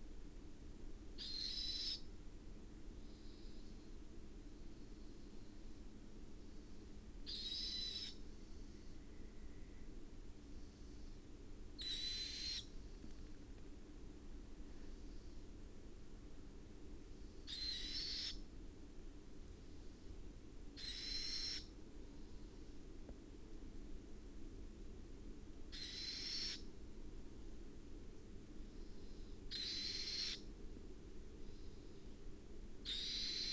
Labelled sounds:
Little Owl (Athene noctua)
- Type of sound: call